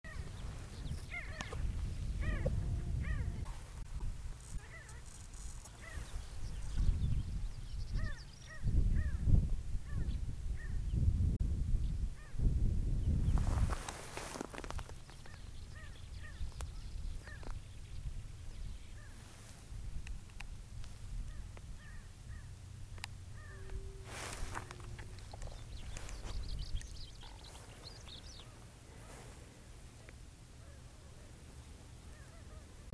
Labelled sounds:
Pin-tailed Sandgrouse (Pterocles alchata)
- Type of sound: flight call
- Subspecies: caudacutus
- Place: Zhalagash District, Kyzylorda Province, Kazakhstan
- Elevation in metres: 100
- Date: 2014-05-01 06:30